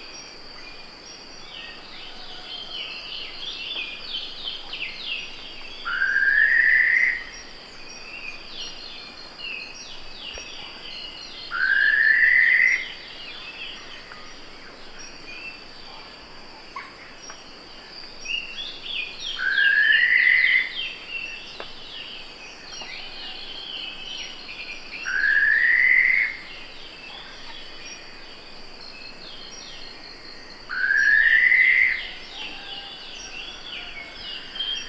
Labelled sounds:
Black-faced Pitta (Pitta anerythra)
- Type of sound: song